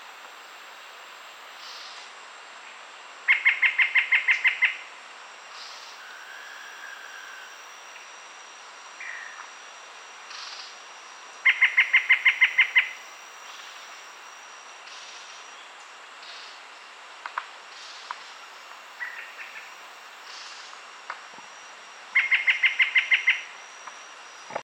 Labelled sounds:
Black-hooded Antshrike (Thamnophilus bridgesi)
- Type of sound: song